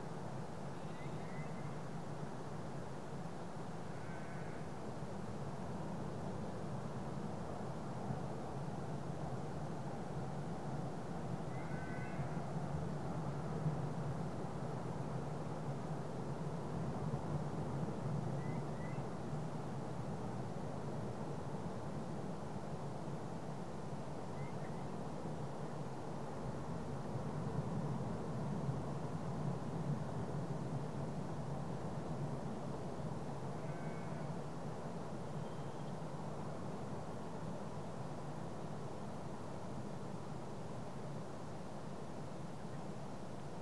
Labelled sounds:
Eurasian Curlew (Numenius arquata)
- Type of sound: nocturnal flight call